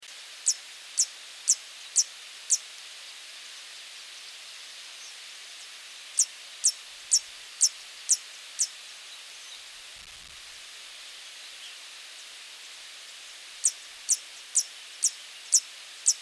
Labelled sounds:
Sparkling Violetear (Colibri coruscans)
- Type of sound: song
- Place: Middle Cerro Tunari, Cochabamba dept., Bolivia
- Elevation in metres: 3400
- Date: 2000-02-05 09:15